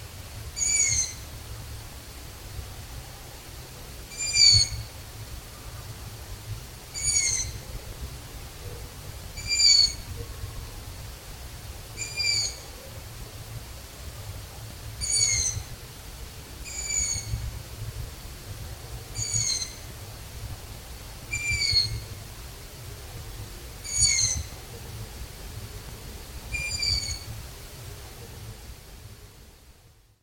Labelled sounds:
Long-eared Owl (Asio otus)
- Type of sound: begging call